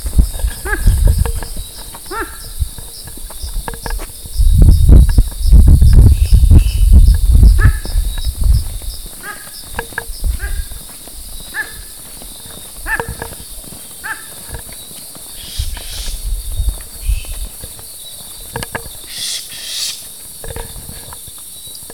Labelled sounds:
Madagascar Owl (Asio madagascariensis)
- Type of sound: call
- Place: Andasibe, Perinet, Toamasina, Madagascar
- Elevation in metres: 950
- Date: 2010-12-29 21:30